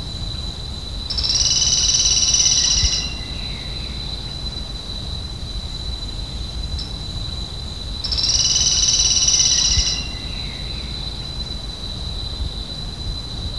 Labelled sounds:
Philippine Pygmy Woodpecker (Yungipicus maculatus)